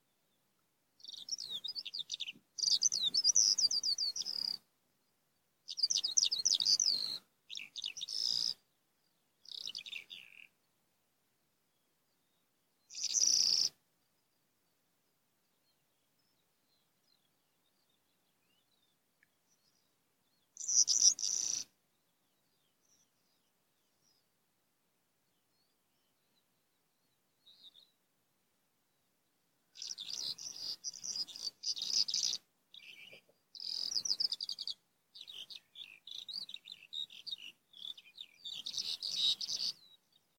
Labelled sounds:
Calandra Lark (Melanocorypha calandra)
- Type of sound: imitation, song, mimicry/imitation
- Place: Saint-Martin-de-Crau, Bouches-du-Rhône, Provence-Alpes-Côte d'Azur, France
- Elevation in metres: 20
- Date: 2015-03-08 09:00